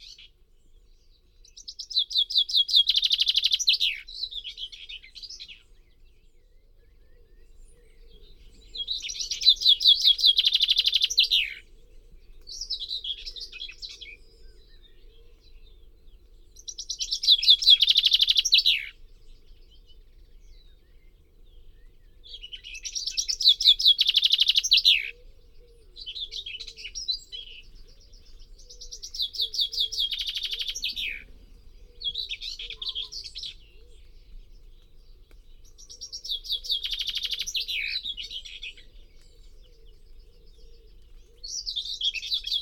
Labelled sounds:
Common Chaffinch (Fringilla coelebs)
- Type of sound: song